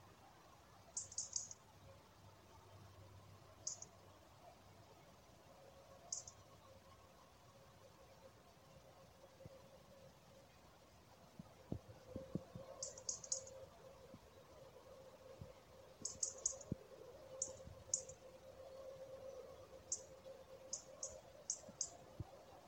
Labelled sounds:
European Robin (Erithacus rubecula)
- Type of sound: call
- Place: Kupina, Općina Oprisavci, Brodsko-posavska županija, Croatia
- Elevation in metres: 80
- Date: 2021-02-03 17:00